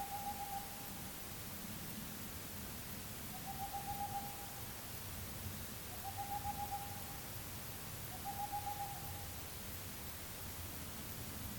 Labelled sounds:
Boreal Owl (Aegolius funereus)
- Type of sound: song